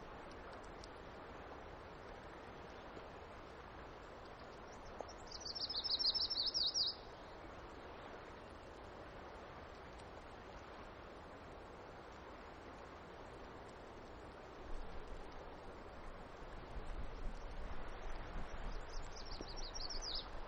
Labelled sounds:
Myrtle Warbler (Setophaga coronata)
- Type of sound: song